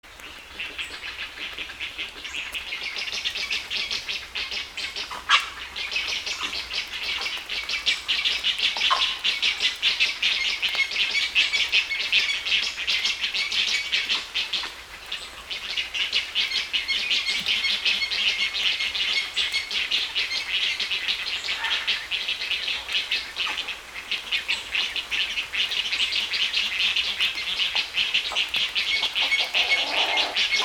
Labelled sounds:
Grey Heron (Ardea cinerea)
- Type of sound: begging call, call
- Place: Kilemarskiy Rayon, Mari El Republic, Russian Federation
- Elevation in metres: 60
- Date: 2020-06-18 05:00